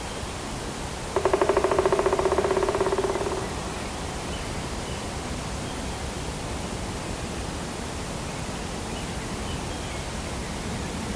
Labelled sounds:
Pileated Woodpecker (Dryocopus pileatus)